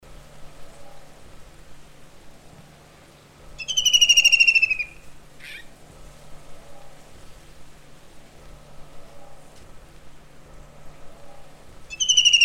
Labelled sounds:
White-throated Kingfisher (Halcyon smyrnensis)
- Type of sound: song
- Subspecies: fokiensis
- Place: Zhanjiang, Guangdong Province, China
- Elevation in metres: 0
- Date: 2022-07-29 15:30